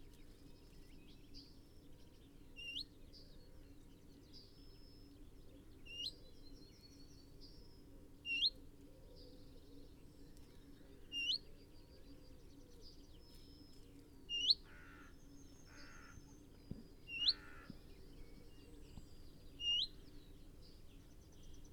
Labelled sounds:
Willow Warbler (Phylloscopus trochilus)
- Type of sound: call